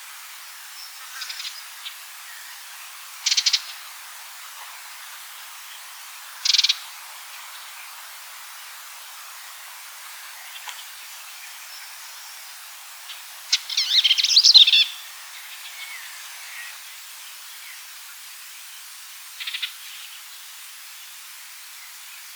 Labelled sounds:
Melodious Warbler (Hippolais polyglotta)
- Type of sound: alarm call, song
- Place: Montaud, Hérault, Occitanie, France
- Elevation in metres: 120
- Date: 2017-05-27 19:00